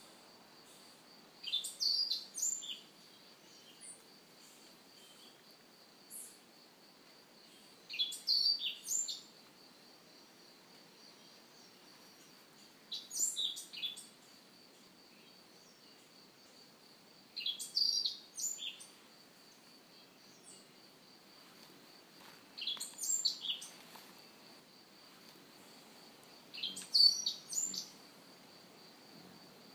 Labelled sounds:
Orange-billed Nightingale-Thrush (Catharus aurantiirostris)
- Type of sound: call, song
- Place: Hornito, Gualaca, Provincia de Chiriquí, Panama
- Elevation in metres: 1100
- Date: 2014-07-01 09:00
- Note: Unmodified. Bird 2m up in elfin tree